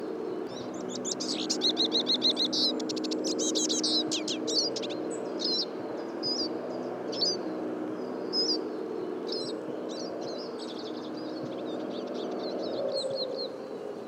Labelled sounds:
Eurasian Siskin (Spinus spinus)
- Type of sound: imitation, song
- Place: Ireland (near Buttevant), Cork, County Cork, Ireland
- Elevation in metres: 90
- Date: 2021-06-21 18:00
- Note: Mimicry of meadow pipit and kestrel